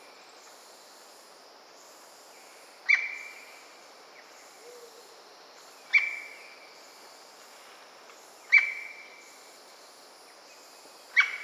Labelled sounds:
Greater Yellownape (Chrysophlegma flavinucha)
- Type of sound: call